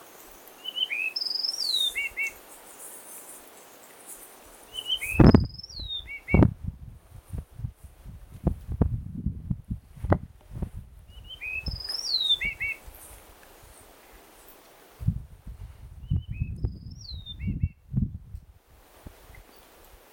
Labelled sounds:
Mountain Yellow Warbler (Iduna similis)
- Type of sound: song
- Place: Aberdare National Park, Kenya
- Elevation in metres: 3000
- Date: 2023-04-15 16:30